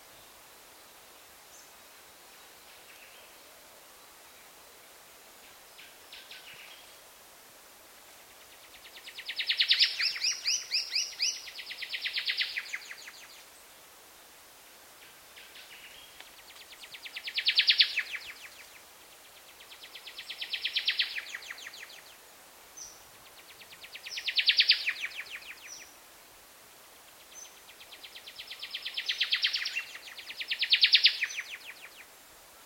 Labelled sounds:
Yellow-throated Whistler (Pachycephala macrorhyncha)
- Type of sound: Song